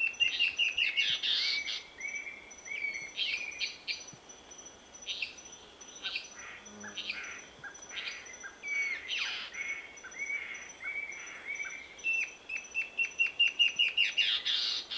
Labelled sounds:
Spix's Warbling Antbird (Hypocnemis striata)